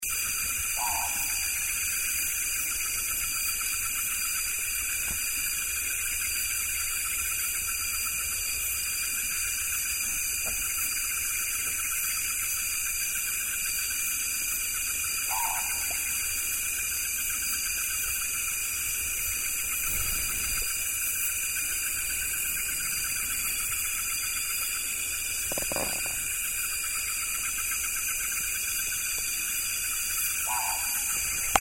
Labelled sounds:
Moluccan Scops Owl (Otus magicus)
- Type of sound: call
- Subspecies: leucospilus
- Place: Foli, Halmahera, Indonesia
- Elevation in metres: 150
- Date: 2011-08-21 18:50